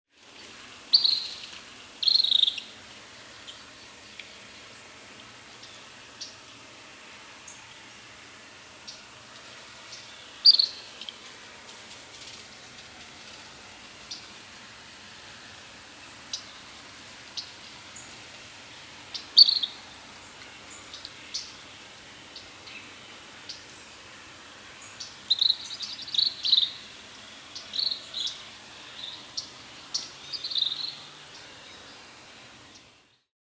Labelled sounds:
Tropical Kingbird (Tyrannus melancholicus)
- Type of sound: call
- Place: Santa Ana National Wildlife Refuge, Texas, United States
- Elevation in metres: 30
- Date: 2017-12-17 16:32